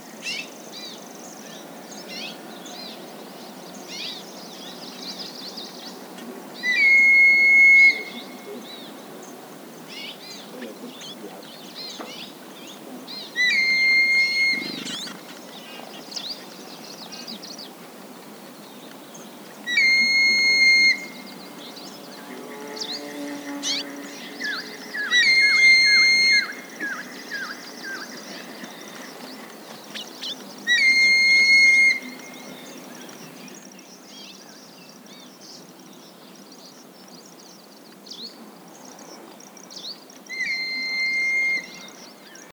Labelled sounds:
Chinese Monal (Lophophorus lhuysii)
- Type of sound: song